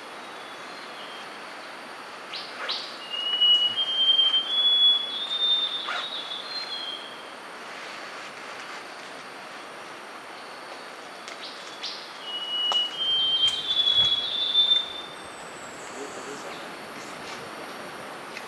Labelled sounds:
Scaly-crowned Babbler (Malacopteron cinereum)